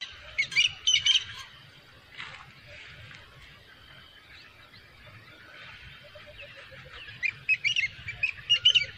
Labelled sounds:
Shelley's Francolin (Scleroptila shelleyi)
- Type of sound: flight call
- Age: adult
- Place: Mandegee farm, oloitoktok, Kenya
- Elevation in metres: 1500
- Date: 2021-01-27 18:57
- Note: two groups responding to each other in open fields